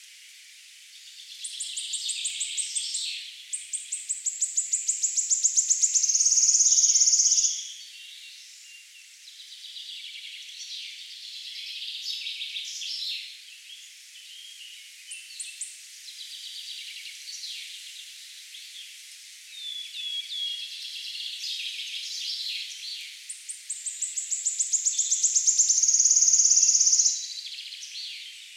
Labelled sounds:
Wood Warbler (Phylloscopus sibilatrix)
- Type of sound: song
- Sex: male
- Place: Dienné, Vienne, Nouvelle-Aquitaine, France
- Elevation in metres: 140
- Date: 2021-05-15 12:40
- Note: F2 + EM272